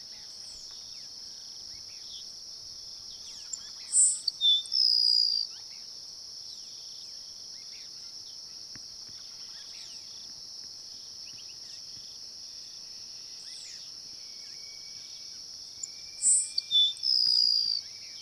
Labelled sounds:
Grassland Sparrow (Ammodramus humeralis)
- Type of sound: song